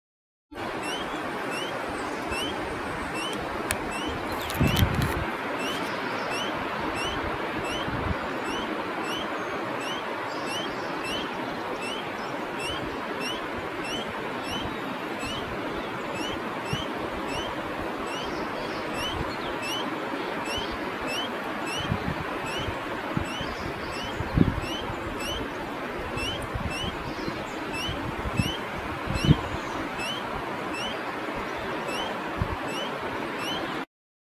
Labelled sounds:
Spectacled Finch (Callacanthis burtoni)
- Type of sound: begging call
- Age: juvenile
- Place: Rakchham-Chitkul Wildlife Sanctuary, Kinnaur, Himachal Pradesh, India
- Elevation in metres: 3300
- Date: 2013-08-23 09:48
- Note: This sound is extracted from my video recording, no editing done. The fledglings gave this plaintive 'twee' call when begging for food. It was also used as a contact call to keep in touch with the parents